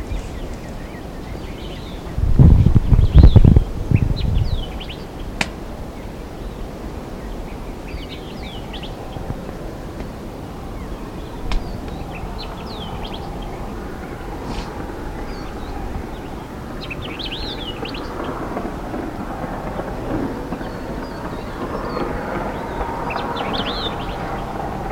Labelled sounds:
White-eyed Vireo (Vireo griseus)
- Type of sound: song